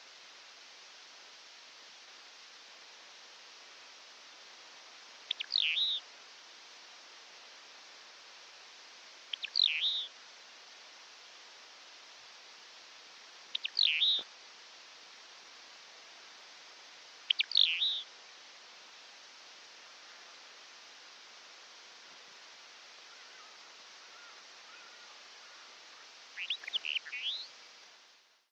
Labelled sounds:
Rudd's Lark (Heteromirafra ruddi)
- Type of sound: song